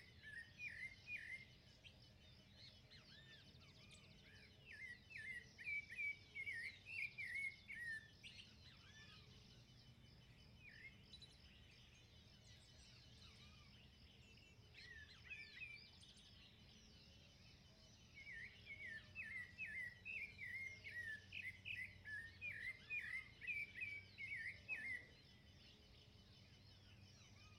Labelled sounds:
Rufous-bellied Thrush (Turdus rufiventris)
- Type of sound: song